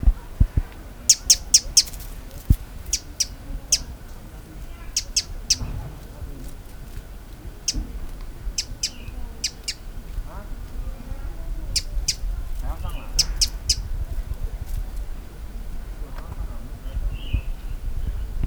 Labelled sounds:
Eurasian Wren (Troglodytes troglodytes)
- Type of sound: call
- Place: Taiwan, Taichung City
- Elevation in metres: 2600
- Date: 2024-01-07 09:39